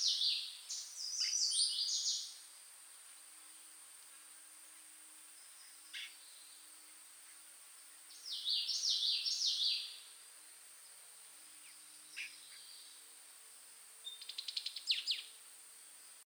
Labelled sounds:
Abert's Towhee (Melozone aberti)
- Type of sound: song